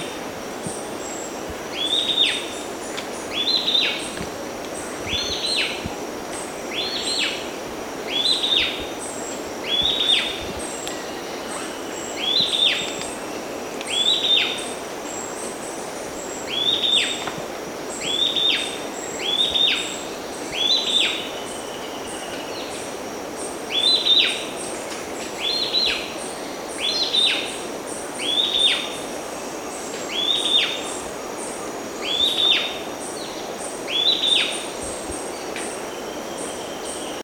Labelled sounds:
Dot-backed Antbird (Hylophylax punctulatus)
- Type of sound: song